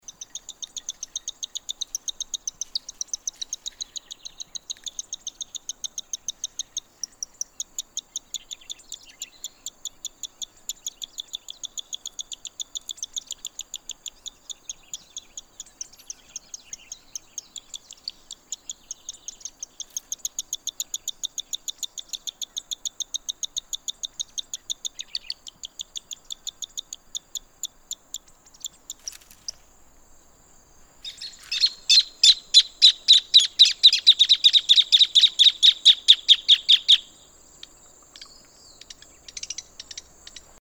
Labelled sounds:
'Mantaro Thornbird' (Phacellodomus tax)
- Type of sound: call, song
- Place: Andamarca, Junin, Peru
- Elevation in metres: 2500
- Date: 2011-09-30 16:00
- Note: calls and duet from a pair of birds in response to playback